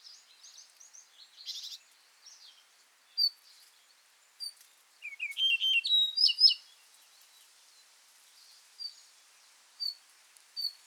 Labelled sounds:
Bluethroat (Luscinia svecica)
- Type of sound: song